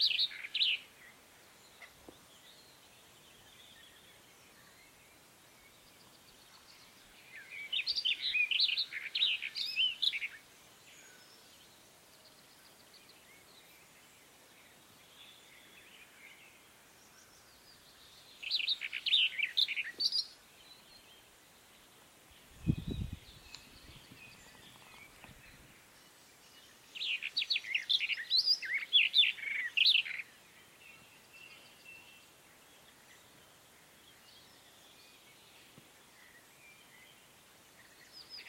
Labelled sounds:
Barred Warbler (Curruca nisoria)
- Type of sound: song